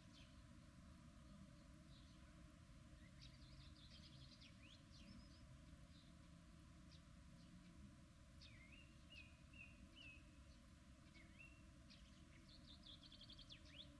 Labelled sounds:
Song Thrush (Turdus philomelos)
- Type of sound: song